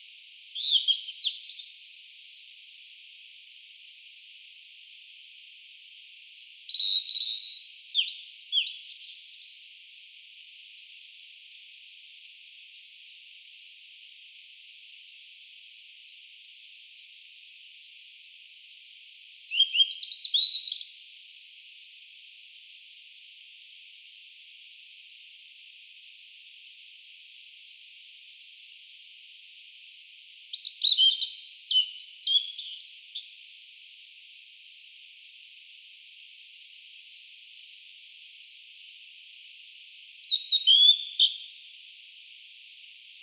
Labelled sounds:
Blue-and-white Flycatcher (Cyanoptila cyanomelana)
- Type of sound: song
- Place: Kamikitayama, Yoshino-gun, Nara, Japan
- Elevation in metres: 1500
- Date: 2019-05-16 10:52